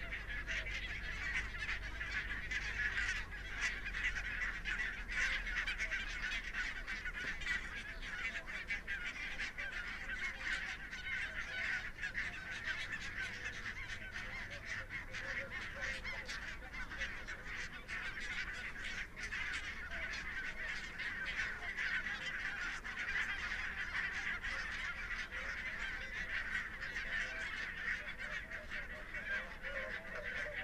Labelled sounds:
Barnacle Goose (Branta leucopsis)